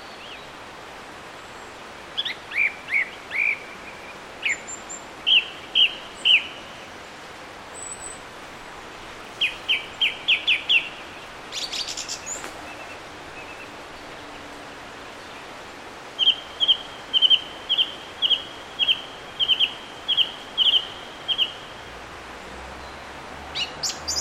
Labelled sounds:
Song Thrush (Turdus philomelos)
- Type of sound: song